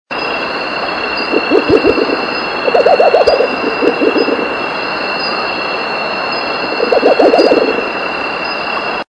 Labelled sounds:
Tawny-browed Owl (Pulsatrix koeniswaldiana)
- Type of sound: song
- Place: Brazil Perequê - Angra dos Reis - RJ, Brazil
- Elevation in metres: 50
- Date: 2006-09-07 18:45